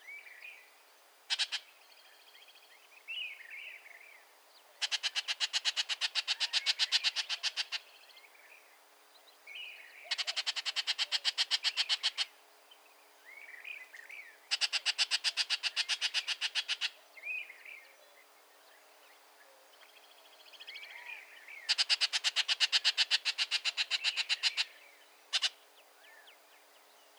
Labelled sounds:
Bullock's Oriole (Icterus bullockii)